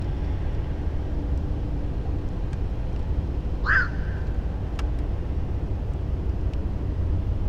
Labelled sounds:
Black-crowned Night Heron (Nycticorax nycticorax)
- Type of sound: nocturnal flight call
- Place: Bremerhaven, Bremen, Germany
- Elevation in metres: 10
- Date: 2022-05-14 01:30